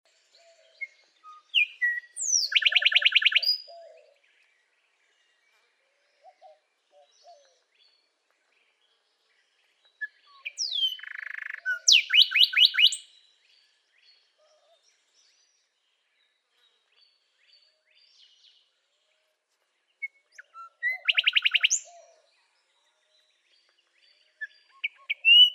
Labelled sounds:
Sinaloa Wren (Thryophilus sinaloa)
- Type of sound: call, song
- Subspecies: cinereus
- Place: Arroyo Uvalama, Álamos, Sonora, Mexico
- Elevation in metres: 400
- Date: 2018-07-19 06:51
- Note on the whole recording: I was trying to record motmots, and this wren (2nd recording of it, the first deliberate) was in the way, so the recording is highly variable, from over-recorded when I was working on motmots, to fine when the motmots were away and I could turn the gain down; in short, a bad recording that has some very good parts; good wren calls and short songs after5:27; individual no 2 of two on this visit, 2nd of three recordings, the others being XC451659 and XC451661